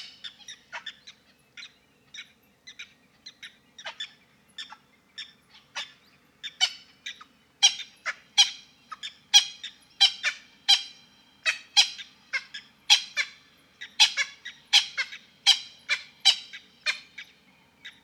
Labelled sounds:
Natal Spurfowl (Pternistis natalensis)
- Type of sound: call